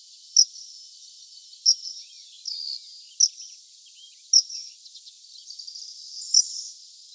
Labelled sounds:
Corn Bunting (Emberiza calandra)
- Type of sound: alarm call
- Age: adult
- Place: Wauwilermoos, Switzerland
- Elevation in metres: 500
- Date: 2022-06-28 07:30
- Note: Alarm call by adult, probably female